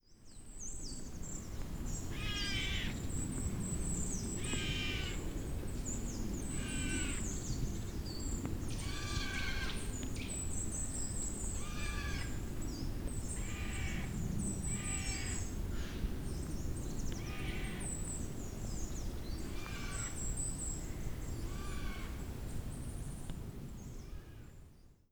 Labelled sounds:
Eurasian Jay (Garrulus glandarius)
- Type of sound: call
- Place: Naturpark Stromberg-Heuchelberg, Baden-Württemberg, Germany
- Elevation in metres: 280
- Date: 2017-09-16 14:54